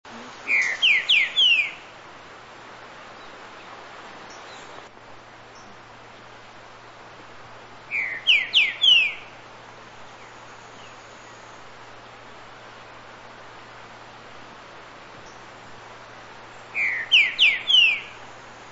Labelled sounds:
Green-winged Saltator (Saltator similis)
- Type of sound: song
- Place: Caraca Monastery, Minas Gerais, Brazil
- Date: 1997-09-23